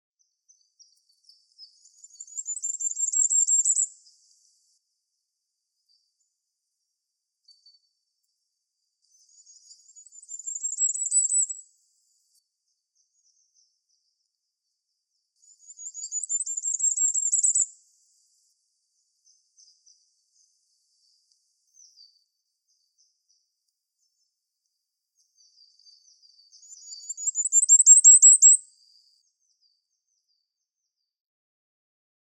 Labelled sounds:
Common Firecrest (Regulus ignicapilla)
- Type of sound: song
- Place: Haninge Municipality, Stockholms län, Sweden
- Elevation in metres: 10
- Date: 2017-05-21 15:00